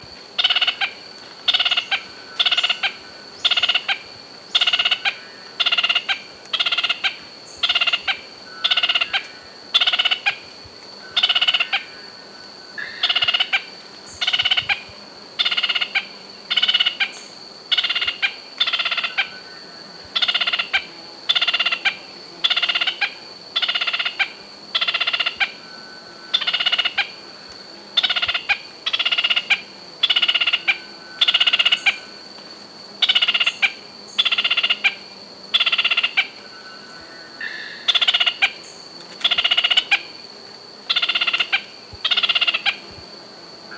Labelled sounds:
McConnell's Spinetail (Synallaxis macconnelli)
- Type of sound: song
- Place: Upper escalera, Bolivar 1000 -, Venezuela
- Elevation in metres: 1400
- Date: 2002-08-01 08:30